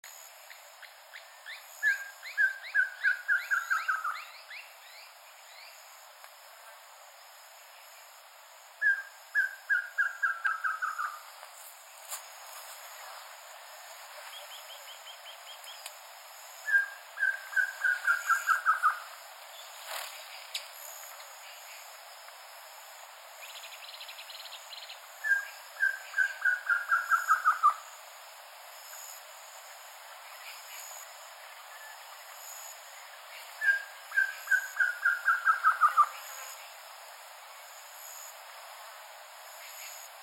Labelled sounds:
Blackish-grey Antshrike (Thamnophilus nigrocinereus)
- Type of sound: song
- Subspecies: nigrocinereus
- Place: Portel, Portel, Pará, Brazil
- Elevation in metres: 10
- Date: 2015-04-26 07:00
- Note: In a natural grassfield